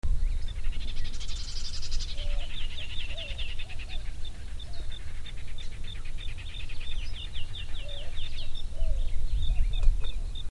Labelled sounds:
Boucard's Wren (Campylorhynchus jocosus)
- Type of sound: call
- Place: Monte Alban, Oaxaca, Mexico
- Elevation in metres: 1900
- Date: 2007-05-24 07:30